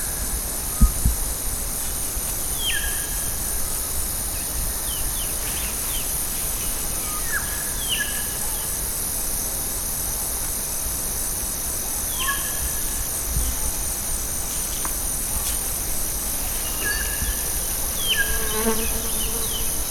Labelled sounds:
White-eyed Starling (Aplonis brunneicapillus)